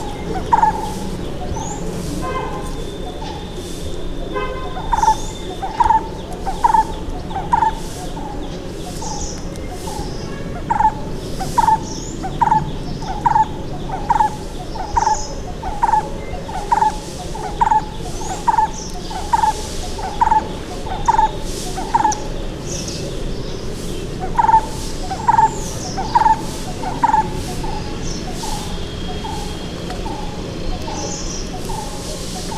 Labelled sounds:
Brown-headed Barbet (Psilopogon zeylanicus)
- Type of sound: song